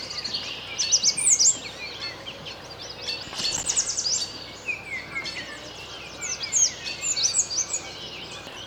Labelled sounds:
American Redstart (Setophaga ruticilla)
- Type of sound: song
- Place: Magee Marsh, Ohio, United States
- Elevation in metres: 170
- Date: 2018-05-09 7:15
- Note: Natural vocalization. Same bird as in XC418298